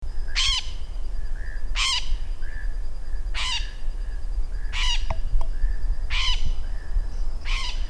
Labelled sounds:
Bronze-winged Parrot (Pionus chalcopterus)
- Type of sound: song
- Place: Distrito Metropolitano de Quito, Pichincha, Parroquia Nanegalito, Nueva Granada, Hacienda Los Yumbos, Ecuador
- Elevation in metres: 1600
- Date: 2020-08-29 17:12